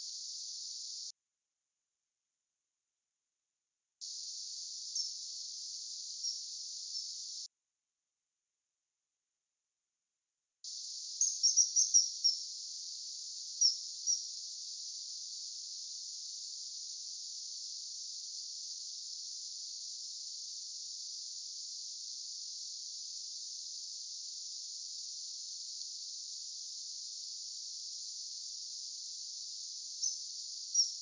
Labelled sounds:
Common Kingfisher (Alcedo atthis)
- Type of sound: call